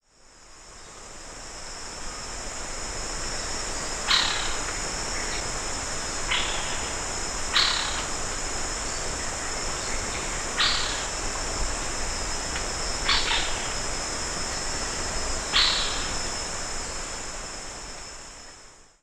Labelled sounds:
Cinnamon-rumped Trogon (Harpactes orrhophaeus)
- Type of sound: call
- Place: Danum Valley, Sabah, Borneo, Malaysia
- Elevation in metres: 300